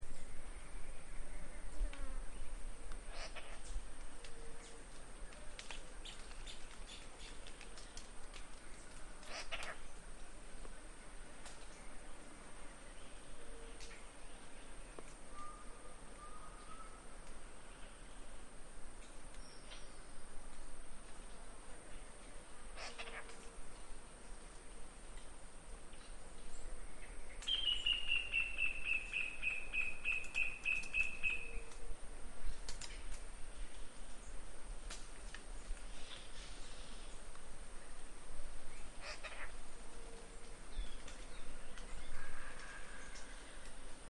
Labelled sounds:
Squirrel Cuckoo (Piaya cayana)
- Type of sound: call
- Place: Pantanal Wildlife Center, MT, Brazil
- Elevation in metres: 110
- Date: 2011-09-02 09:55
- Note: Muffled calls from a bird perched on a long leafy branch mostly hidden from view 7 meters away. Same bird and session as XC124599. Habitat is gallery forest tropical deciduous woodland